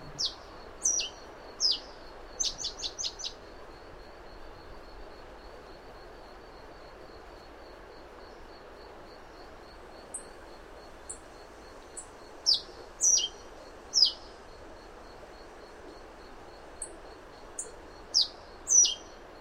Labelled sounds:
Rusty-crowned Ground Sparrow (Melozone kieneri)